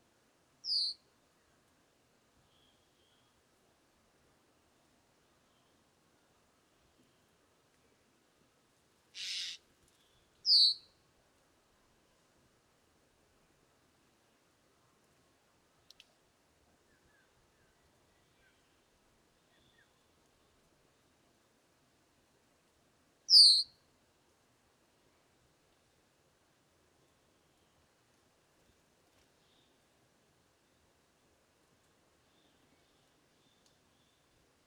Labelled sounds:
Spotted Forktail (Enicurus maculatus)
- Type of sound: call